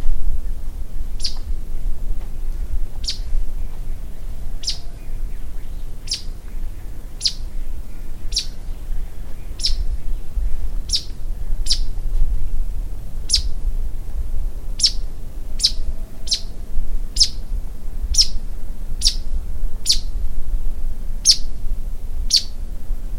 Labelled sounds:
Rufous Wren (Cinnycerthia unirufa)
- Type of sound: call